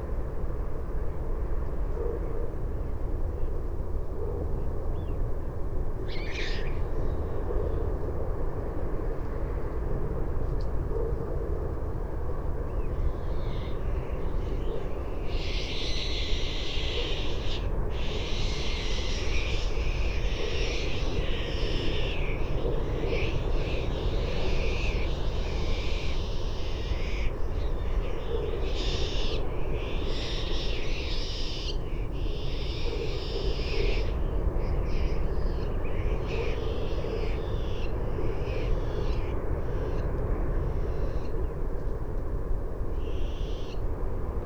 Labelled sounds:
Western Barn Owl (Tyto alba)
- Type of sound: alarm call, call, nocturnal flight call
- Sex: male
- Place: Tacumshin Lake (East End), County Wexford, Ireland
- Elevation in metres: 0
- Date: 2023-10-21 23:30